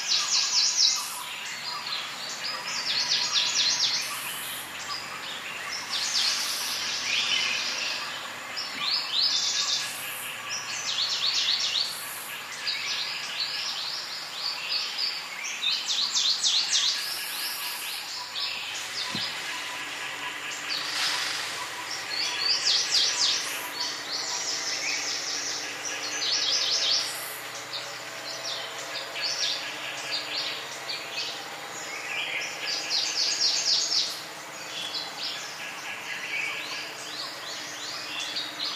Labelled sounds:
Claudia's Leaf Warbler (Phylloscopus claudiae)
- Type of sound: song